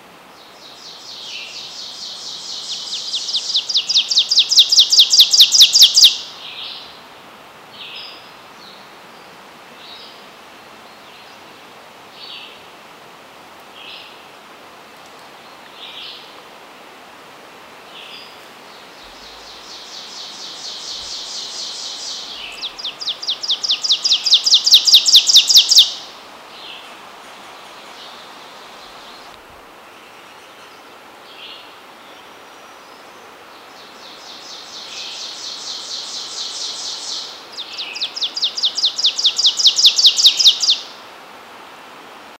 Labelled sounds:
Ovenbird (Seiurus aurocapilla)
- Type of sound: song